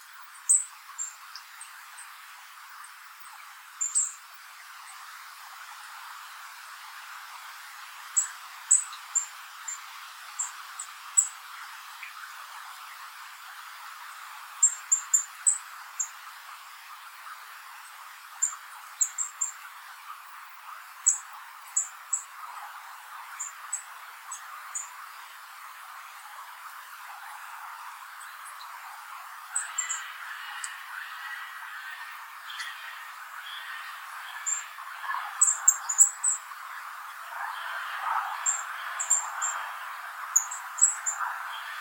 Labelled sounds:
Long-tailed Tit (Aegithalos caudatus)
- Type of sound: call